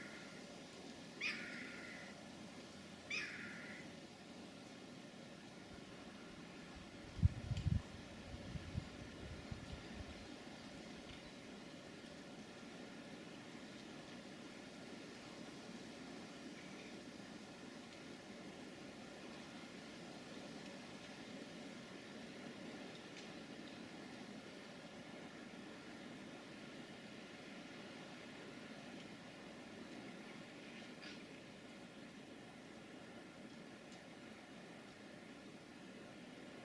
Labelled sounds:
Northern Goshawk (Accipiter gentilis)
- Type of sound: call